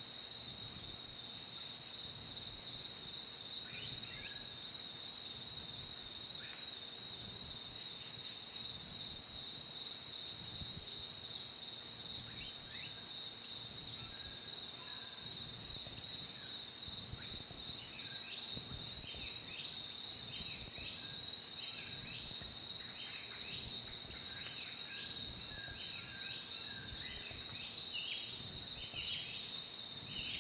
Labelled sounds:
White-tipped Sicklebill (Eutoxeres aquila)